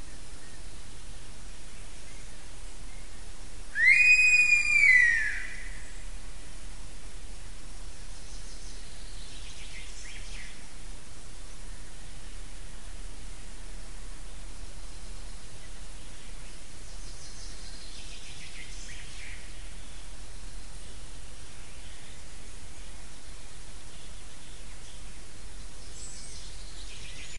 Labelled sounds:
Greater Spotted Eagle (Clanga clanga)
- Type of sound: alarm call